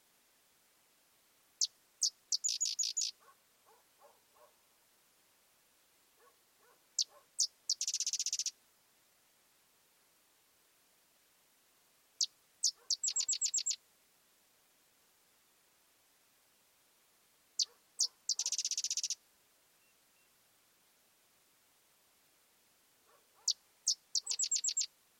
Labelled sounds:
Sedge Wren (Cistothorus stellaris)
- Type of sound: song